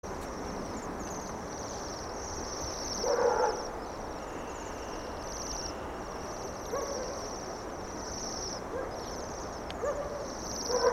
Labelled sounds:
Bohemian Waxwing (Bombycilla garrulus)
- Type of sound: flight call, imitation, song
- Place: Cheboksary, Gorod Cheboksary, Chuvashia, Russian Federation
- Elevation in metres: 150
- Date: 2020-02-05 12:30